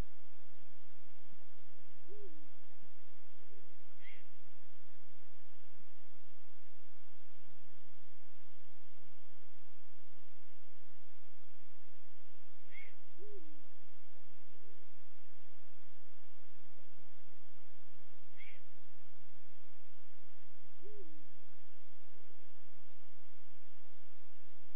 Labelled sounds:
Eurasian Eagle-Owl (Bubo bubo)